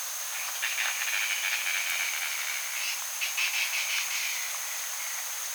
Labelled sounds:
Anhinga (Anhinga anhinga)
- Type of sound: call
- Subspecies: leucogaster
- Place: Barra de Potosí, Petatlán, Guerrero, Mexico
- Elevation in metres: 10
- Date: 2020-02-23 07:00
- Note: mic MA1Len 13, en tascam DR40x